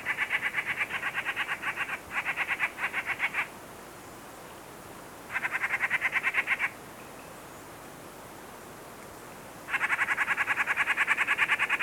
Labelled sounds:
Yellow-billed Cacique (Amblycercus holosericeus)
- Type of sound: alarm call